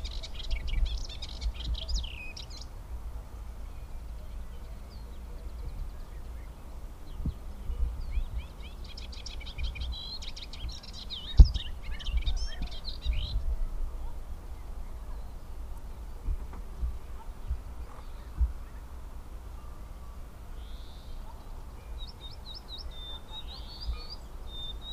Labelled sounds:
Melodious Warbler (Hippolais polyglotta)